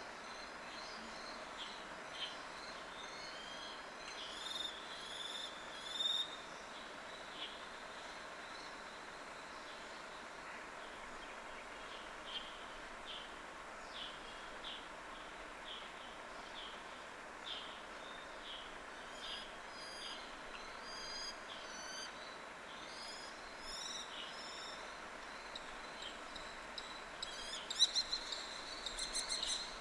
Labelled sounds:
Common Kestrel (Falco tinnunculus)
- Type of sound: call